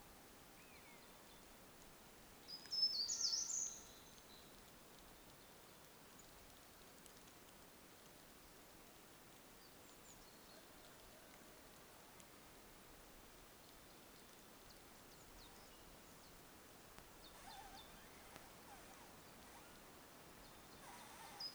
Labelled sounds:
Short-toed Treecreeper (Certhia brachydactyla)
- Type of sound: song